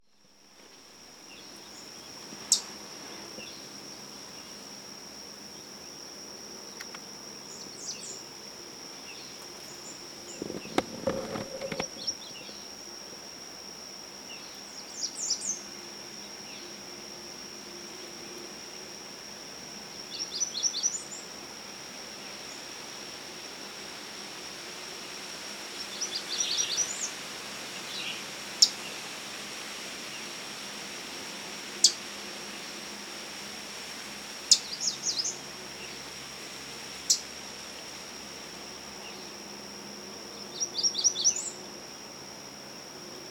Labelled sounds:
Canada Warbler (Cardellina canadensis)
- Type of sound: call, song
- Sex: male
- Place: Afton Road, North Marsh, Canada
- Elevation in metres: 10
- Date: 2021-08-13 08:02
- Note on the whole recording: Some wind noise same bird as XC721896